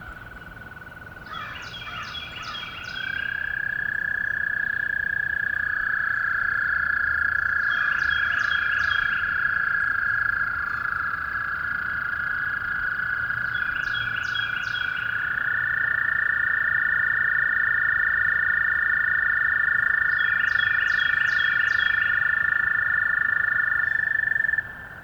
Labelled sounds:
American Toad (Anaxyrus americanus)
- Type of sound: advertisement call
- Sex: male
- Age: adult
- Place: Lake Arrowhead, Page County, Virginia, United States
- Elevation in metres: 340
- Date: 2024-04-10 08:02